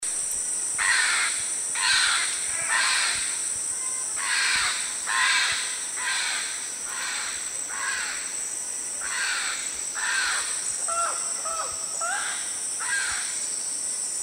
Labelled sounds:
Red-throated Caracara (Ibycter americanus)
- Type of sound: call, song
- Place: La Marea, Darien, Panama
- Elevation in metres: 250
- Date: 2009-01-20
- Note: Several birds where we camped calling and singing before dusk